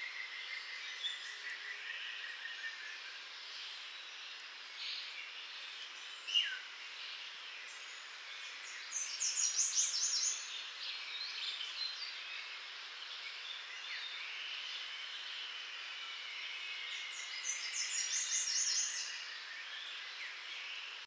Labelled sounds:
Ivory-billed Woodcreeper (Xiphorhynchus flavigaster)